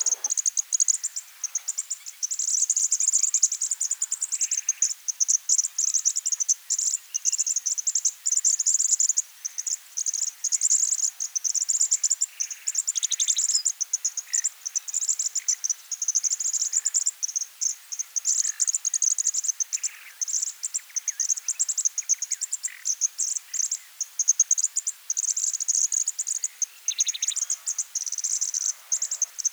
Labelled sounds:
Slender-billed Thornbill (Acanthiza iredalei)
- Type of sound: song
- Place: Port Gawler, Adelaide Plains Council, South Australia, Australia
- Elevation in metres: 10
- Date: 2022-10-16 08:00